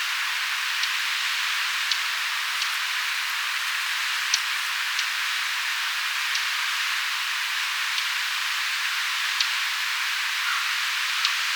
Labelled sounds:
Dusky Warbler (Phylloscopus fuscatus)
- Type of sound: call